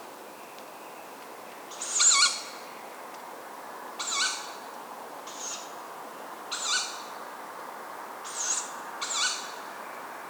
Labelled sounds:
Tawny Owl (Strix aluco)
- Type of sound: begging call